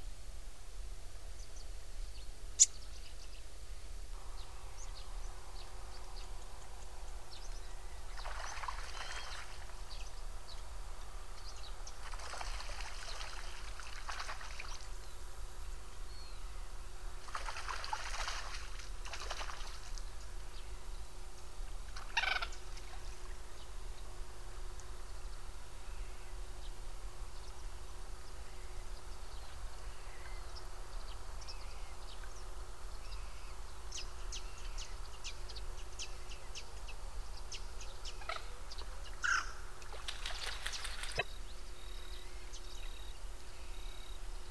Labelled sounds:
Common Moorhen (Gallinula chloropus)
- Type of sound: call